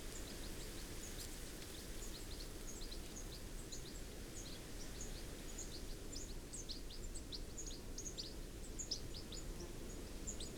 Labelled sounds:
European Goldfinch (Carduelis carduelis)